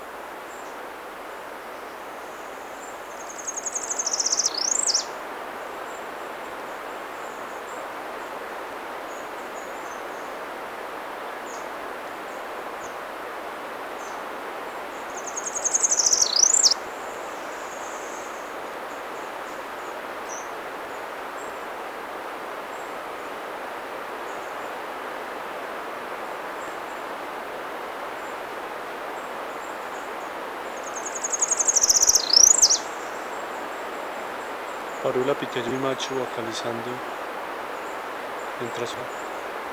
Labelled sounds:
Tropical Parula (Setophaga pitiayumi)
- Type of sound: call
- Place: Parque Regional Barbas-Bremen, Filandia, Quindio. Sector Barbas, Colombia
- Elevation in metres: 1800
- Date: 2008-01-17 11:50